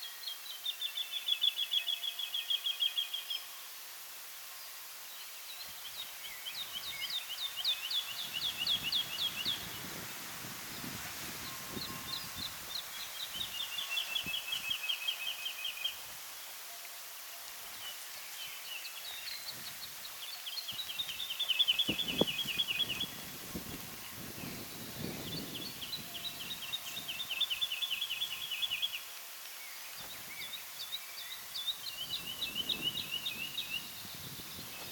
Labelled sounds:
Woodlark (Lullula arborea)
- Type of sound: song